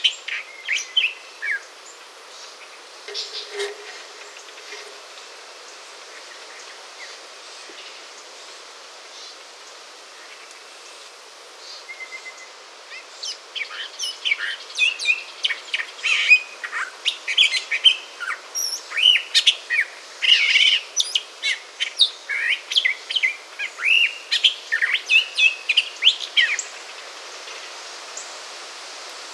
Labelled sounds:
Long-billed Thrasher (Toxostoma longirostre)
- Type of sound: song